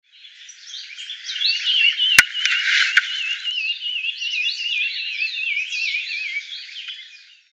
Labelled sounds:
Rufous-browed Peppershrike (Cyclarhis gujanensis)
- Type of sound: song
- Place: Sierra de Ocotitlan, Mexico
- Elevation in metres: 1270
- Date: 2016-03-01 10:45
- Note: ID by Tayler Brooks